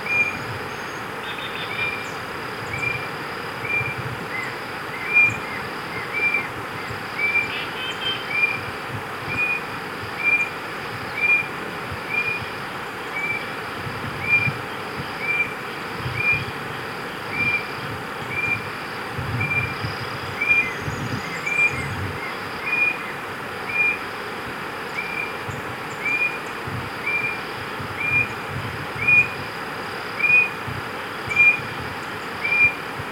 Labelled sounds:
Coppery-chested Jacamar (Galbula pastazae)
- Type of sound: song